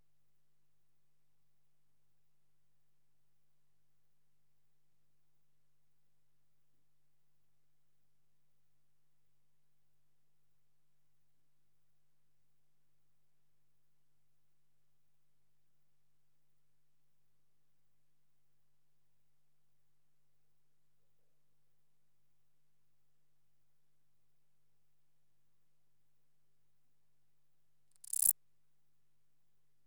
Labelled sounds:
Stal's Saddle Bush-cricket (Lluciapomaresius stalii)
- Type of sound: calling song